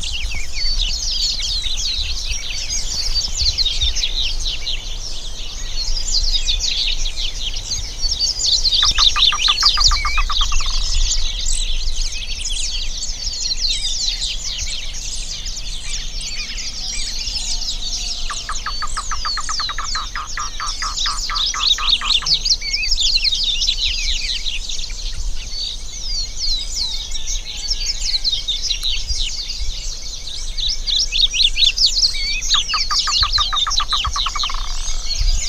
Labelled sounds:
Dark-billed Cuckoo (Coccyzus melacoryphus)